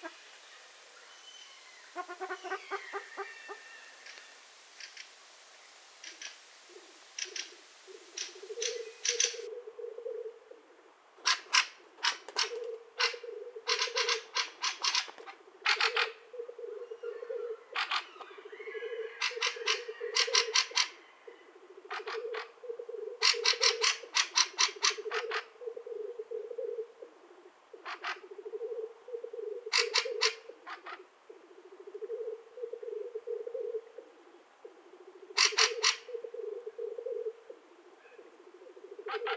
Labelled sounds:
Black Grouse (Lyrurus tetrix)